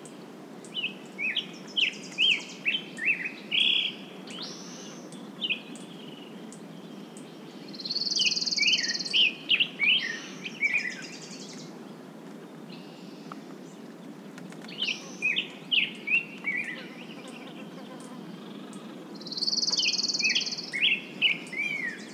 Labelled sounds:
Black-headed Grosbeak (Pheucticus melanocephalus)
- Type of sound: song